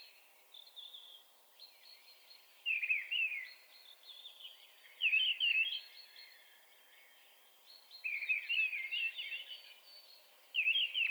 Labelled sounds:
Mistle Thrush (Turdus viscivorus)
- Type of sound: song